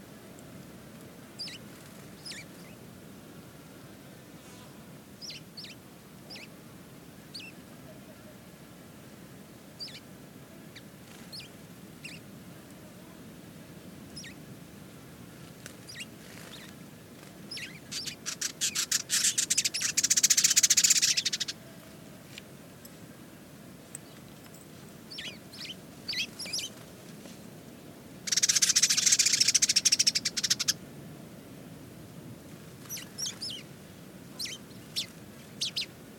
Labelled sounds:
Iago Sparrow (Passer iagoensis)